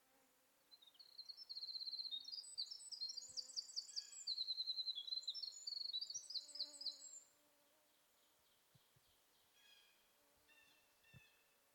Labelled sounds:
Winter Wren (Troglodytes hiemalis)
- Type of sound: song
- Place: Unorganized South Nipissing District, Nipissing District, Ontario, Canada
- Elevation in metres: 440
- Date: 2019-07-01 07:30